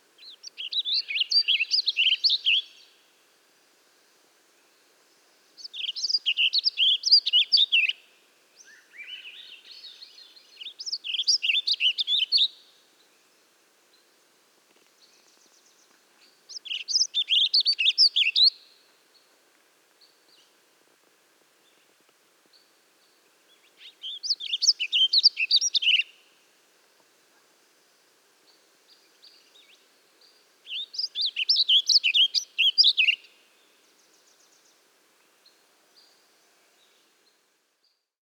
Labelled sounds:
Warbling Vireo (Vireo gilvus)
- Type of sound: song